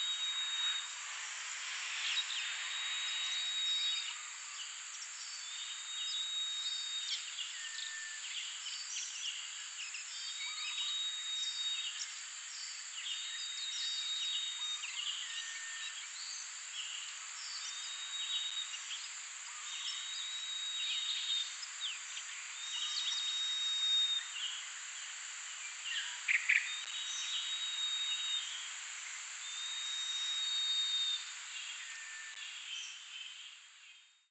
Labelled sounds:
Asian Brown Flycatcher (Muscicapa dauurica)
- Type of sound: subsong